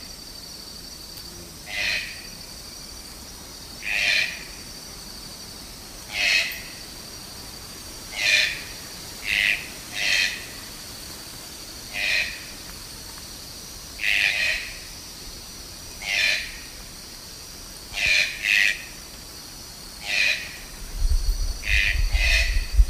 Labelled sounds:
Green-billed Toucan (Ramphastos dicolorus)